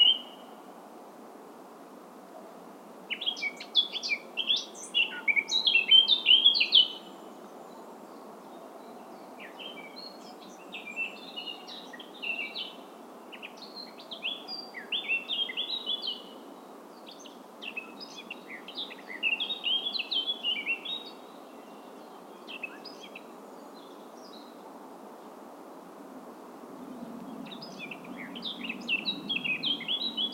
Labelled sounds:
Eurasian Blackcap (Sylvia atricapilla)
- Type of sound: song